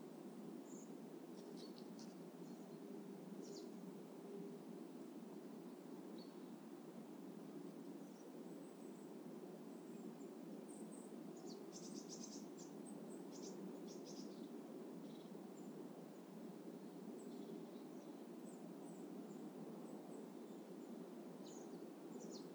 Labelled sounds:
Marsh Tit (Poecile palustris)
- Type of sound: call
- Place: Bobingen / Schwettinger -in Bayern, Germany
- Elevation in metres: 516
- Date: 2018-11-20